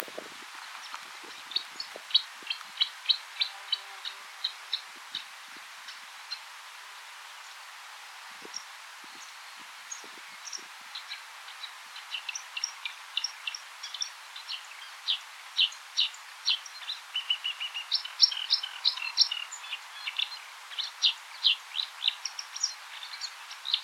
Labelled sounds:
Marsh Warbler (Acrocephalus palustris)
- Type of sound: song
- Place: Strängnäs Municipality, Södermanland County, Sweden
- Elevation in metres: 10
- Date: 2022-06-12 13:10